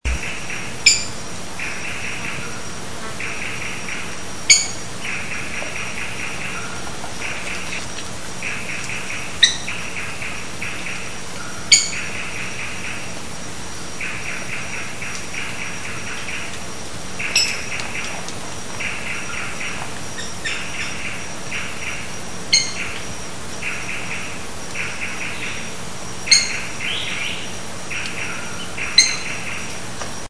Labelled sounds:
White-bellied Tody-Tyrant (Hemitriccus griseipectus)
- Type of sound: call
- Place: Estação Ecológica de Murici, Alagoas, Brazil
- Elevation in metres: 500
- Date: 2006-10-15